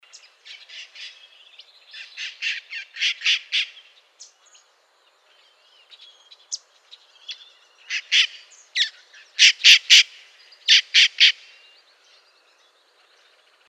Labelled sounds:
White-fronted Amazon (Amazona albifrons)
- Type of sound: call
- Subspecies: albifrons
- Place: nr Puerto Arista, Chiapas, Mexico
- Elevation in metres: 10
- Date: 2015-03-30 07:00
- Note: pair flying in, apparently only one bird calling